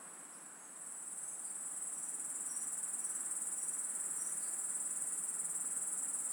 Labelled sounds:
Short-toed Treecreeper (Certhia brachydactyla)
- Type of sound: call
- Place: Bobingen / Schwettinger -in Bayern, Germany
- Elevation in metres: 516
- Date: 2019-09-29